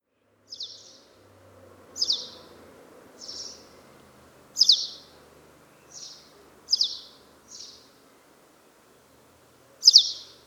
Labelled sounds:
White Wagtail (Motacilla alba)
- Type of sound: call
- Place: Spiazzi, Verona, Veneto, Italy
- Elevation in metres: 900
- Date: 2013-03-03 16:30